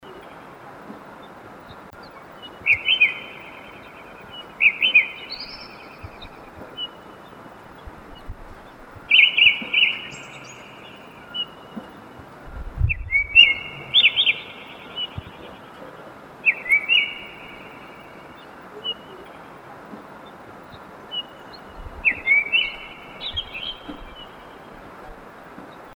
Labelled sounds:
Black-breasted Thrush (Turdus dissimilis)
- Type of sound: call
- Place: Khonoma Nature Conservation and Trangopan Sanctuary, Khonoma, Kohima, Nagaland, India
- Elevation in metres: 2000
- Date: 2017-04-17 15:00